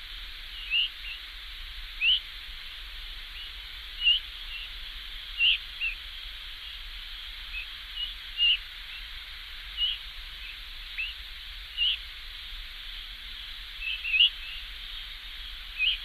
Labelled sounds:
Veery (Catharus fuscescens)
- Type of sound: flight call